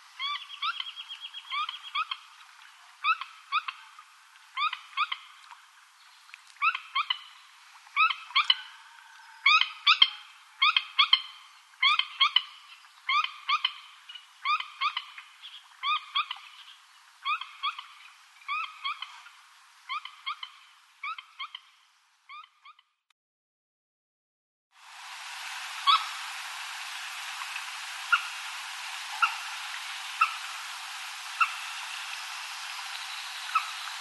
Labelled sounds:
Common Moorhen (Gallinula chloropus)